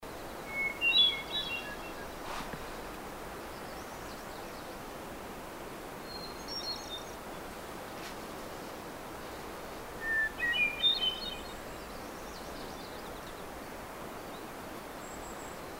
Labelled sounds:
Hermit Thrush (Catharus guttatus)
- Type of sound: song
- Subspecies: faxoni
- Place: Appalachian Trail, near Clingman's Dome, North Carolina, United States
- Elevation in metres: 2000
- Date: 2013-06-10 14:30